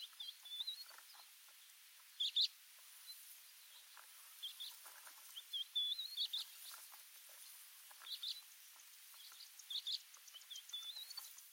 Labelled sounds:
Large-billed Lark (Galerida magnirostris)
- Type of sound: song
- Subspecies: magnirostris
- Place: Tienie Versfeld Flower Reserve, West Coast DC, Western Cape, South Africa
- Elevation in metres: 150
- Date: 2016-11-06 10:00
- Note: Poor recording of a single bird singing while sitting on the ground. African Pipit calling prominently throughout the recording. Windy conditions; wind noise partially filtered out